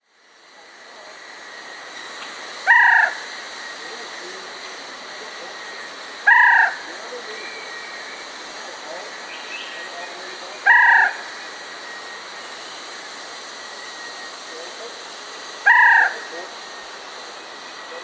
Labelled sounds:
Malayan Banded Pitta (Hydrornis irena)
- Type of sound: call, song
- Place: Ton Teng Waterfall Trail, Sri Phang Nga National Park, Thailand
- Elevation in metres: 90
- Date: 2014-05-13 11:30